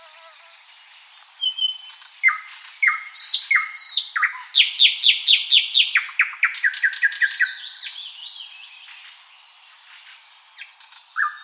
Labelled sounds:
Thrush Nightingale (Luscinia luscinia)
- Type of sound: song
- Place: Hollola, Lahti, Päijänne Tavastia, Finland
- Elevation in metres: 80
- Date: 2016-05-26 09:30